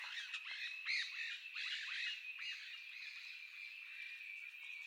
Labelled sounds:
Santa Marta Parakeet (Pyrrhura viridicata)
- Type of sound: call
- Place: Cuchilla San Lorenzo. Sierra Santa Marta, Colombia
- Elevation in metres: 2500
- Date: 2016-12-21 06:30